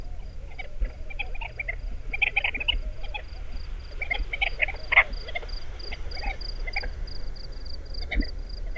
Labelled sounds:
Chestnut-bellied Sandgrouse (Pterocles exustus)
- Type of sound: call, flight call
- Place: Dhofar Governorate, Oman
- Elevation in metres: 440
- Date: 2018-11-20 08:30